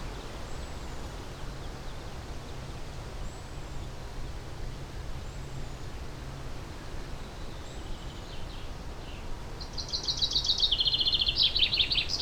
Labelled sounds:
Common Chaffinch (Fringilla coelebs)
- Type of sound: song